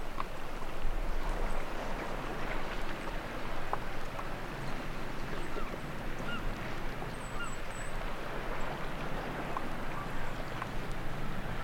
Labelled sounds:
Surfbird (Calidris virgata)
- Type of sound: call